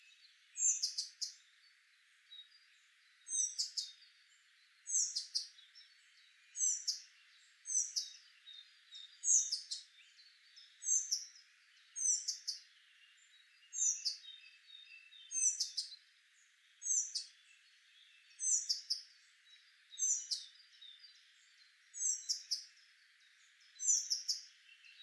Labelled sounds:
Spotted Flycatcher (Muscicapa striata)
- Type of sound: alarm call, call
- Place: Dahme-Spreewald (near Heidesee), Brandenburg, Germany
- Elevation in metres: 40
- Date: 2020-06-26 04:29